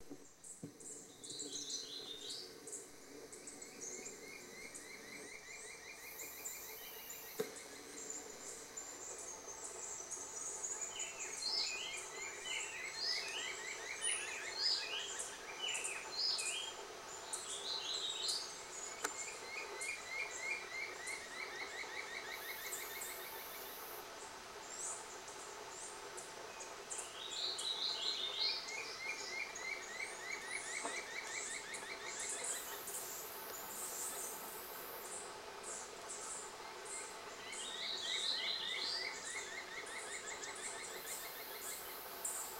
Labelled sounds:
Brown-billed Scythebill (Campylorhamphus pusillus)
- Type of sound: song
- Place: Ventanas Peak Road, Jardin, Antioquia, W Andes, Colombia
- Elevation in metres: 2500
- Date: 2015-06-18 03:30